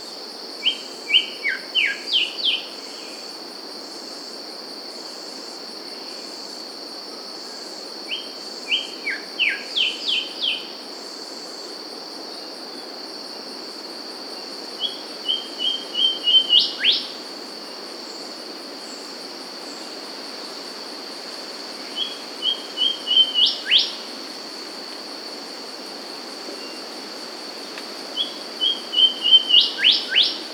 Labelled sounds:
Vogelkop Whistler (Pachycephala meyeri)
- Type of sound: song